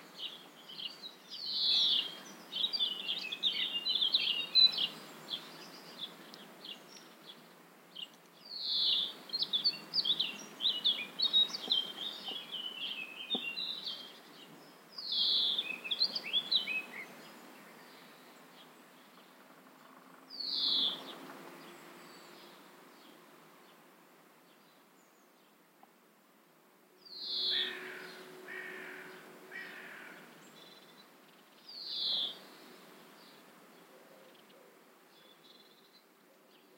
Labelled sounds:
European Greenfinch (Chloris chloris)